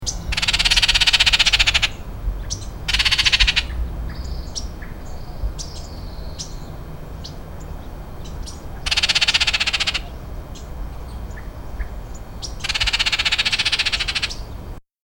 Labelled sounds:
Baltimore Oriole (Icterus galbula)
- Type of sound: call
- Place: MEX, Oax, oaxaca Jardin Botanico, Mexico
- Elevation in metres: 1650
- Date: 2010-11-28